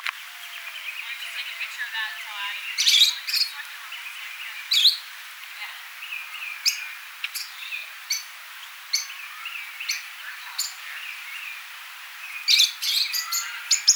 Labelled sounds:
Rosy-faced Lovebird (Agapornis roseicollis)
- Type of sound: call
- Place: Paradise Valley, Maricopa County, Arizona, United States
- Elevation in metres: 420
- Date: 2019-04-14 10:30
- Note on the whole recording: Group of five in palm tree fronds, about 8 meters above ground, in large courtyard behind main restaurant of Marriott Camelback Resort